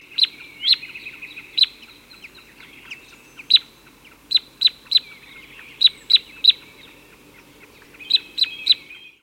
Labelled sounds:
Parrot Crossbill (Loxia pytyopsittacus)
- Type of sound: call
- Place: Pehtsalo, Laitila, Southwest Finland, Finland
- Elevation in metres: 30
- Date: 2011-04-25 17:00